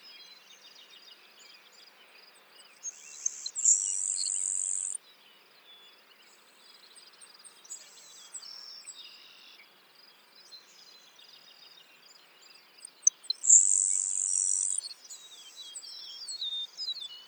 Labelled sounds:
Grasshopper Sparrow (Ammodramus savannarum)
- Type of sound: song